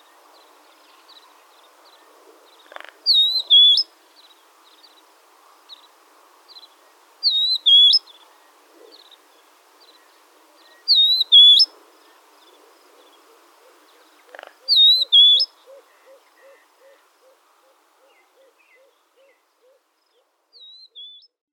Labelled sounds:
Rufous-naped Lark (Mirafra africana)
- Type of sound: song